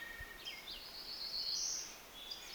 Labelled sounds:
Cerulean Warbler (Setophaga cerulea)
- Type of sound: song
- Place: Tennessee (near Caryville), Campbell County, Tennessee, United States
- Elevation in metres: 950
- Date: 2017-06-10 08:30